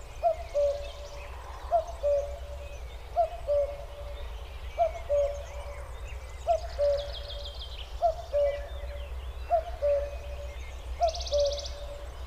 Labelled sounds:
Common Cuckoo (Cuculus canorus)
- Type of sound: song